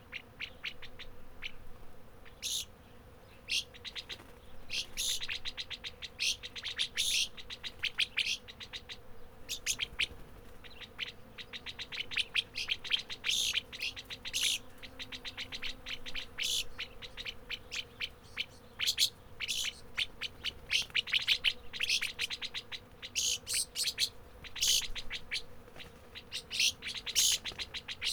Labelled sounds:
Rosy Starling (Pastor roseus)
- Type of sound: call
- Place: Valensole, Alpes-de-Haute-Provence, Provence-Alpes-Côte d'Azur, France
- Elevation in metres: 600
- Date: 2020-07-17 09:00